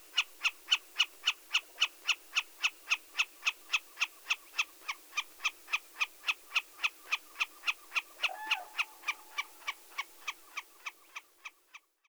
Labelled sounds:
Common Snipe (Gallinago gallinago)
- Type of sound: song